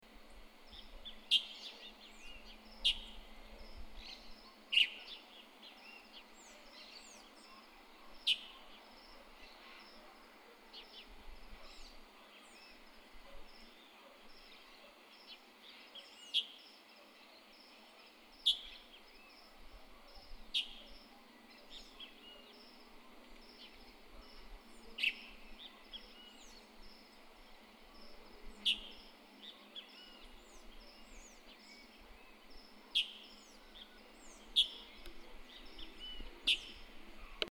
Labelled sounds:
Chalk-browed Mockingbird (Mimus saturninus)
- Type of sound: call
- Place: Brotas, São Paulo, Brazil
- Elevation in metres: 650
- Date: 2020-07-13 16:30